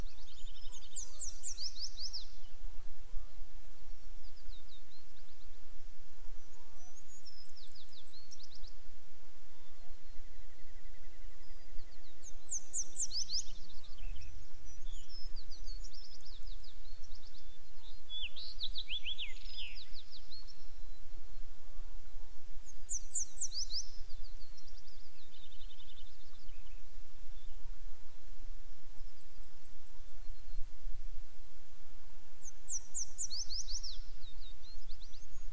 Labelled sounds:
American Yellow Warbler (Setophaga aestiva)
- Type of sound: song
- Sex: male
- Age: adult
- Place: Old Crow, Yukon, Canada
- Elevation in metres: 300
- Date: 2021-06-06 06:00
- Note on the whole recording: ARU recording from CWS Boreal Monitoring Program (BMP)